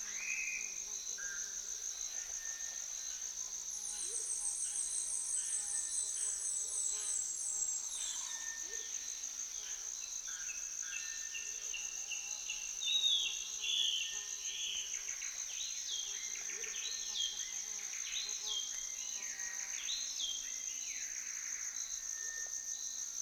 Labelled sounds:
Black-spotted Bare-eye (Phlegopsis nigromaculata)